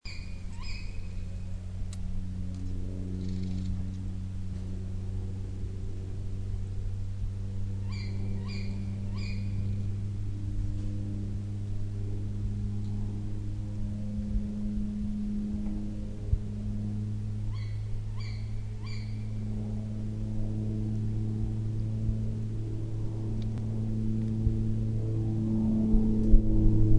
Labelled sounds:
Tawny Owl (Strix aluco)
- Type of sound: call
- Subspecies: aluco
- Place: Podolsky District, Moskovskaya oblast, Russian Federation
- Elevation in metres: 60
- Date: 2007-11-24 18:30